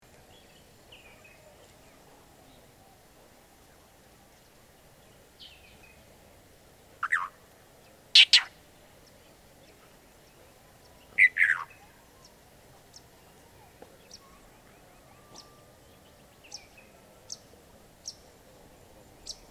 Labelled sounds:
Slate-colored Boubou (Laniarius funebris)
- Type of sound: duet, song
- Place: Makoko Language School, near Musoma, Tanzania
- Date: 2007-04-15